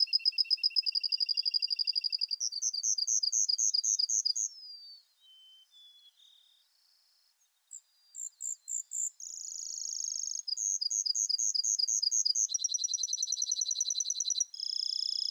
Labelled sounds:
Brewer's Sparrow (Spizella breweri)
- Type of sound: song